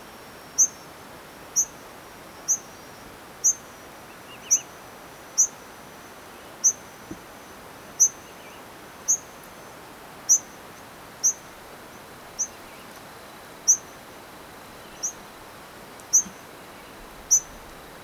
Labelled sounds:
Taiwan Rosefinch (Carpodacus formosanus)
- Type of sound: call